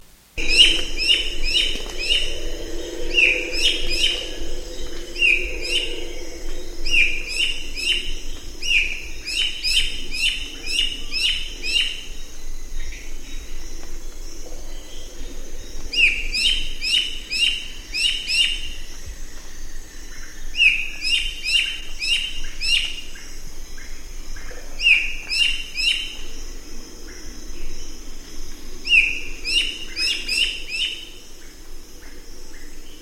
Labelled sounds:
Hauxwell's Thrush (Turdus hauxwelli)
- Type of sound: call
- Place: Cocha Cashu Biological Station, Manu National Park, Peru
- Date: 2004-12-01 05:15
- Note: Bird not seen. Distance to observer: 50m. Perch height: 25m